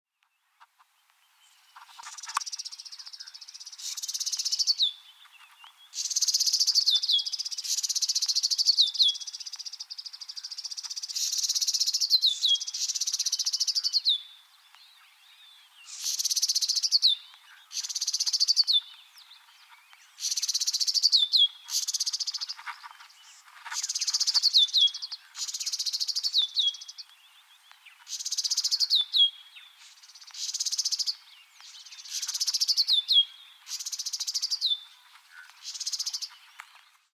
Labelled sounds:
White-browed Scrub Robin (Cercotrichas leucophrys)
- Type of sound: song?
- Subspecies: vulpina
- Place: Tsavo West National Park, Kenya
- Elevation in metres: 650
- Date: 2017-04-03 09:30
- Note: Ssp by range (may have photo somewhere) but a very distinct phrase and remarkably similar to XC267923 and XC128143